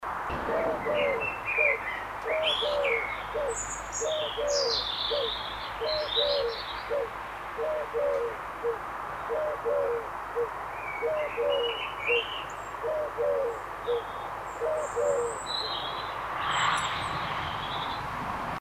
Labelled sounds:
Eurasian Collared Dove (Streptopelia decaocto)
- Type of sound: song
- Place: Champany Inn, Linlithgow, Falkirk, Scotland, United Kingdom
- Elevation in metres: 70
- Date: 2013-05-10 10:00